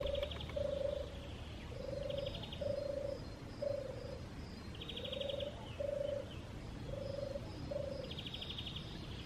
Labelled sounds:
European Turtle Dove (Streptopelia turtur)
- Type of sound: song
- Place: Köyceğiz, Muğla, Turkey
- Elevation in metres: 20
- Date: 2018-05-02 08:00